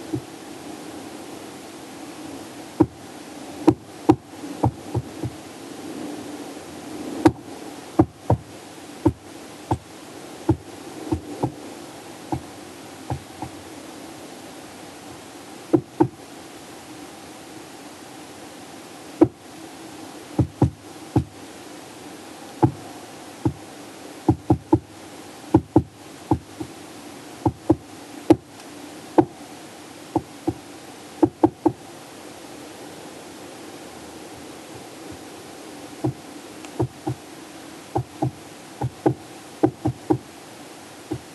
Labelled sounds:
Black Woodpecker (Dryocopus martius)
- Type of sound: drumming